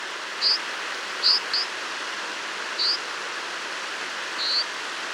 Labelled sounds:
Brown Dipper (Cinclus pallasii)
- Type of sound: call
- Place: Qijiawan River, Taiwan
- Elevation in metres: 1900
- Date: 2020-01-20 16:00